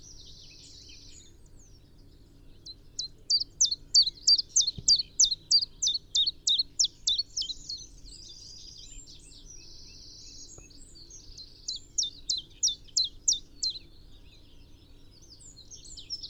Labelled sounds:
Common Chiffchaff (Phylloscopus collybita)
- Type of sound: song
- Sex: male
- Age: adult
- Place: Ryedale District (near West Lutton), North Yorkshire, England, United Kingdom
- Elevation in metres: 110
- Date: 2023-05-01 07:02